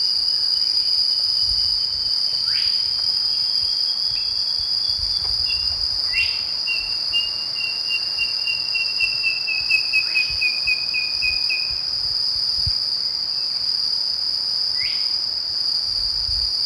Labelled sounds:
Kadavu Fantail (Rhipidura personata)
- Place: Vunisea-Namara Rd., Fiji
- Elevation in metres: 50